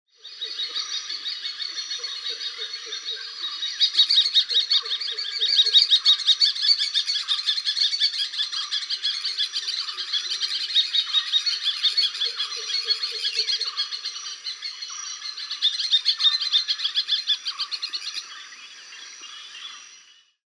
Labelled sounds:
Heart-spotted Woodpecker (Hemicircus canente)